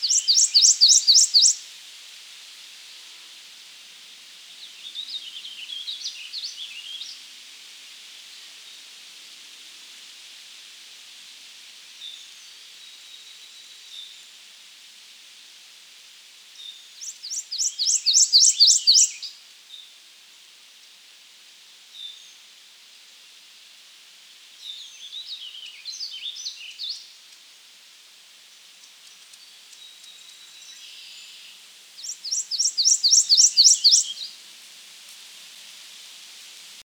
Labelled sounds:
Prothonotary Warbler (Protonotaria citrea)
- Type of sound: song